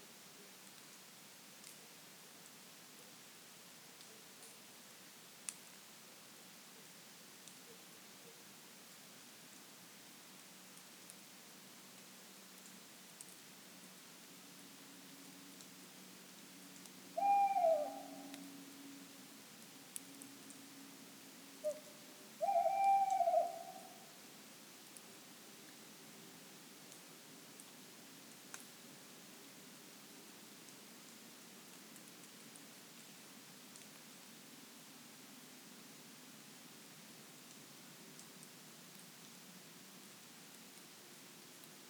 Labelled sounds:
Tawny Owl (Strix aluco)
- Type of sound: song